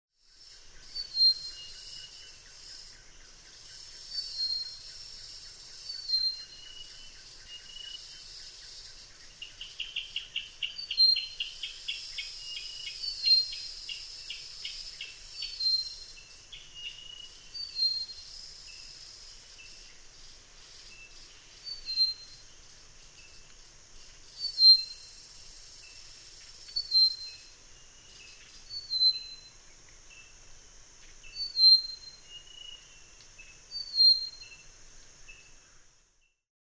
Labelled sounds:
Jameson's Wattle-eye (Platysteira jamesoni)